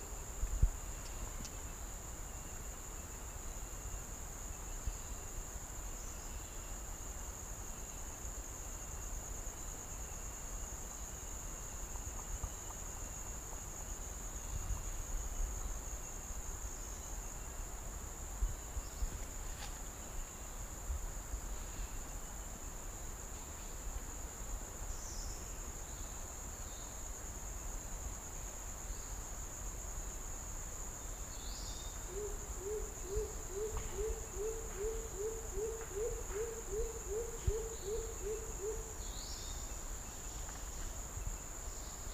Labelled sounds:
Lemon Dove (Columba larvata)
- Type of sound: song